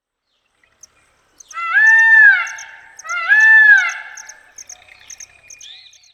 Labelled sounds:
Indian Peafowl (Pavo cristatus)
- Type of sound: song
- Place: Chitwan (near Ratnanagar), Narayani, Central Region, Nepal
- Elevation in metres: 190
- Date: 2012-03-29 16:00